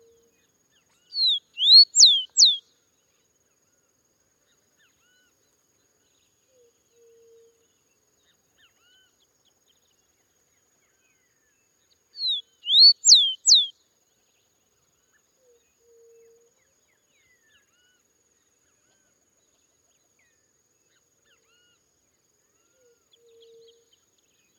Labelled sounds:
Rufous-collared Sparrow (Zonotrichia capensis)
- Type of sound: song
- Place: Mercedes Department, Corrientes, Argentina
- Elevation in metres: 70
- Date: 2022-12-13 18:00